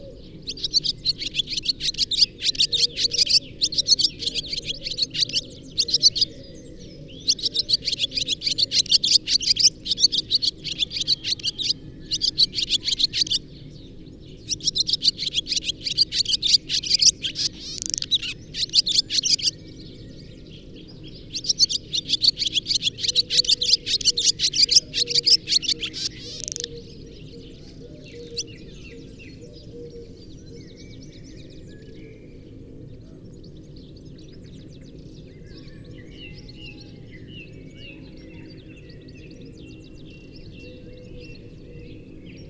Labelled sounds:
Barn Swallow (Hirundo rustica)
- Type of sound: song
- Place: Ryedale District (near Helperthorpe), North Yorkshire, England, United Kingdom
- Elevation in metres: 80
- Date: 2011-05-21 04:34